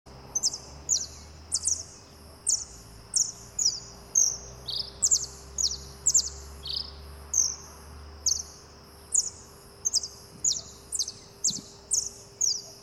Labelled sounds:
Saffron Finch (Sicalis flaveola)
- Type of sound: song
- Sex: male
- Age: adult
- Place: Foz do Iguaçu, Foz do Iguaçu, Paraná, Brazil
- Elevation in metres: 180
- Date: 2020-09-30 05:17